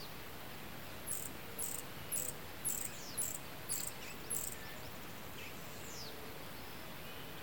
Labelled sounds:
Chestnut-bellied Hummingbird (Saucerottia castaneiventris)
- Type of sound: call
- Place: Laguna de Ortices, San Andrés, Santander, Colombia
- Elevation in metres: 1500
- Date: 2017-09-12 06:00
- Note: Possibly a nesting adult